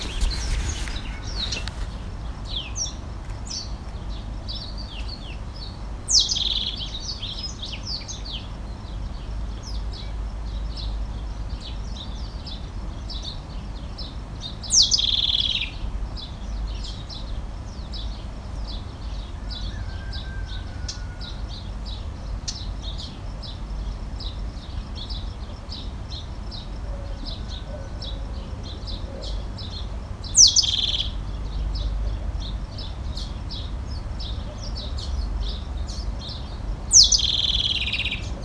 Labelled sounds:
Dusky Sunbird (Cinnyris fuscus)
- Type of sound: call
- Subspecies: fuscus
- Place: Pofadder, Namakwa, Northern Cape, South Africa
- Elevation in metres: 1000
- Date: 2016-10-05 06:15